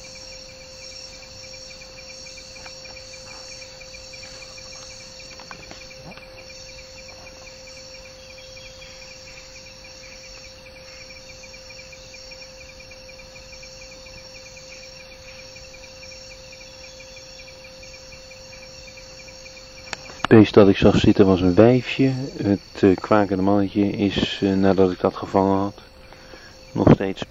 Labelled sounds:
Osteocephalus oophagus